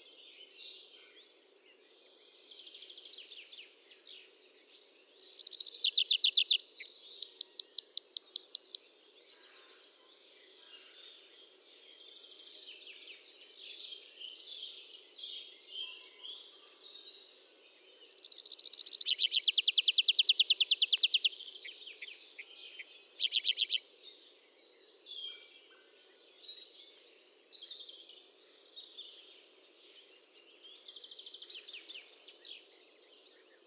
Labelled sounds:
Tree Pipit (Anthus trivialis)
- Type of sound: song